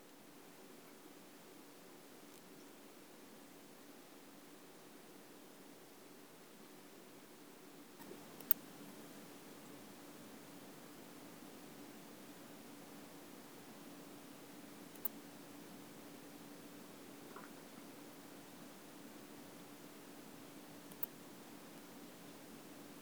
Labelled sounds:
Elimaea subcarinata
- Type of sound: calling song